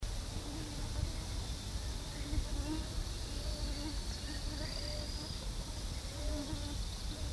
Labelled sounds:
Slender-billed Inezia (Inezia tenuirostris)
- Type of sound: song
- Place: Sabana Grande (aprox 20 km al W de la ciudad de Riohacha), Municipio Riohacha, La Guajira, Colombia
- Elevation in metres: 3
- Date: 2000-11-01